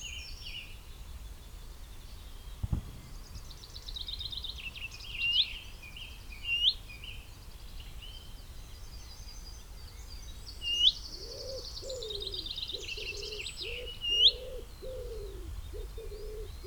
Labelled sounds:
Willow Warbler (Phylloscopus trochilus)
- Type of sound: call